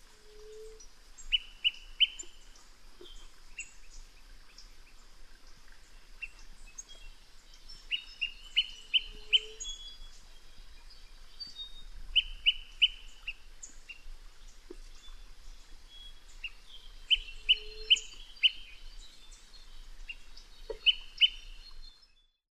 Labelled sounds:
Greater Pewee (Contopus pertinax)
- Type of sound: call